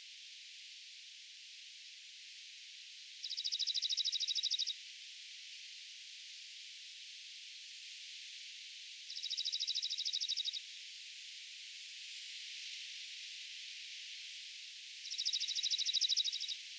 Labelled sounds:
Dark-eyed Junco (Junco hyemalis)
- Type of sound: song